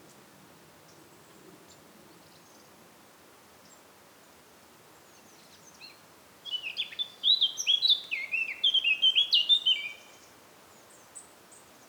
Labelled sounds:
Eurasian Blackcap (Sylvia atricapilla)